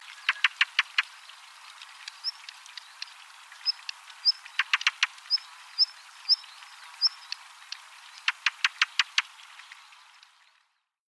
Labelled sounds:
Ring Ouzel (Turdus torquatus)
- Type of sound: alarm call
- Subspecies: alpestris
- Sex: male
- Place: Sarnen, Obwalden, Obwalden, Switzerland
- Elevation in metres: 1600
- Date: 2015-07-04 08:00